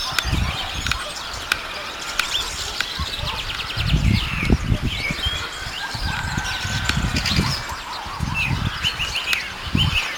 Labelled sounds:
Song Thrush (Turdus philomelos)
- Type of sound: song